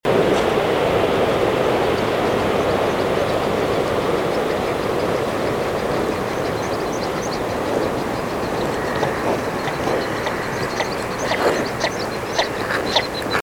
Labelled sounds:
Northern Shoveler (Spatula clypeata)
- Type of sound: alarm call, call, flight call
- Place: Diùranais, Cataibh, Na Gàidhealtachd, Scotland, United Kingdom
- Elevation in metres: 30
- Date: 2021-05-16 19:27